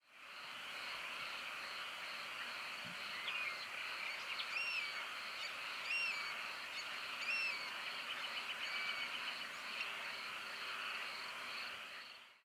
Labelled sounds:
Eurasian Stone-curlew (Burhinus oedicnemus)
- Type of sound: flight call, nocturnal flight call
- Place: Marais de Remoules (Camargue), Arles, Bouches-du-Rhone, France
- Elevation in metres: 0
- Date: 2020-06-01 01:00